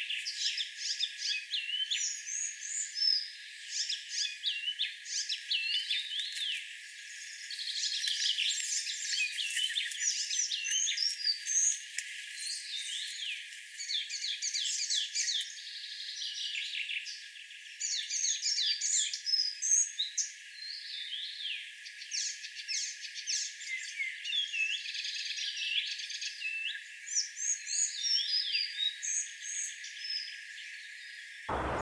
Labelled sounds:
Collared Flycatcher (Ficedula albicollis)